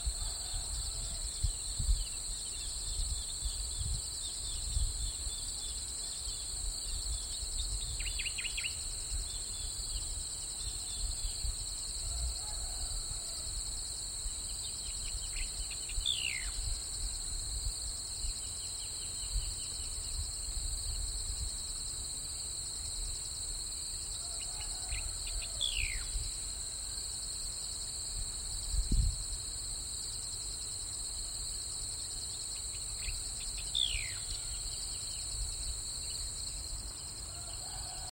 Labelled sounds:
Striated Grassbird (Megalurus palustris)
- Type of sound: song